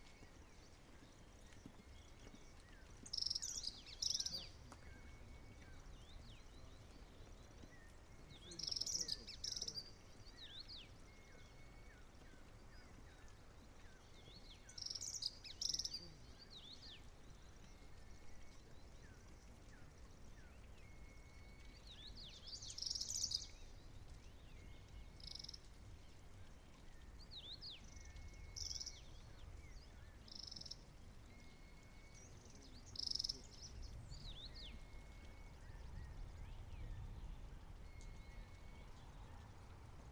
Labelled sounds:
Rufous-breasted Accentor (Prunella strophiata)
- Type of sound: song